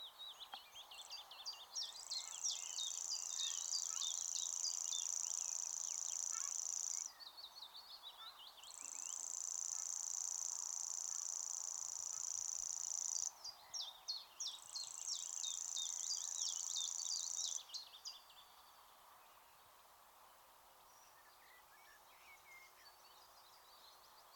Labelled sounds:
Common Grasshopper Warbler (Locustella naevia)
- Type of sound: song
- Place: Falkirk, Scotland, United Kingdom
- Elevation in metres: 0
- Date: 2023-04-28 12:30